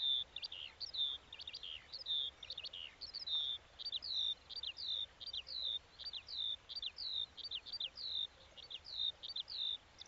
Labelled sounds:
Eurasian Skylark (Alauda arvensis)
- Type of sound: song